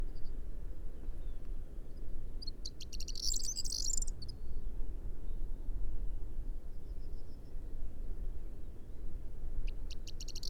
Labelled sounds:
Corn Bunting (Emberiza calandra)
- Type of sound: song
- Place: Ryedale District (near Helperthorpe), North Yorkshire, England, United Kingdom
- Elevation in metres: 80
- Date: 2016-04-05 07:45